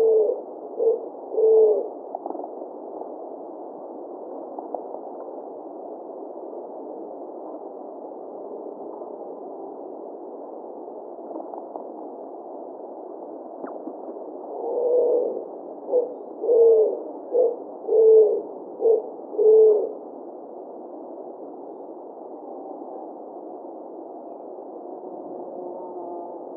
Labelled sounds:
Spot-winged Pigeon (Patagioenas maculosa)
- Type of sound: song